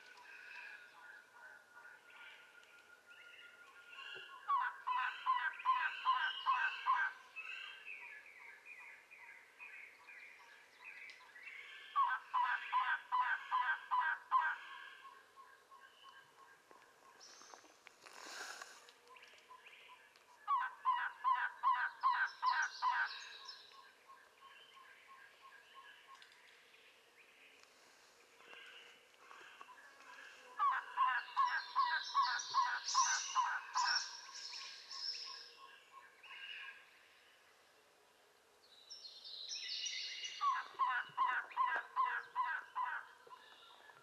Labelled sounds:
Elegant Trogon (Trogon elegans)
- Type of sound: song